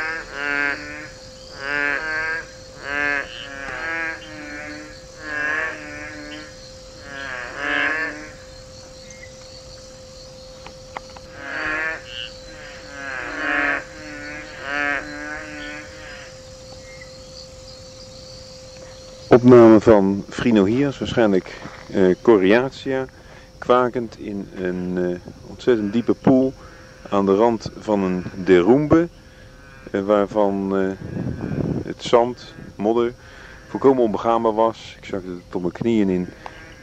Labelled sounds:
Surinam Goldeneye Tree Frog (Trachycephalus coriaceus)
- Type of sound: kilometer south of Tena ?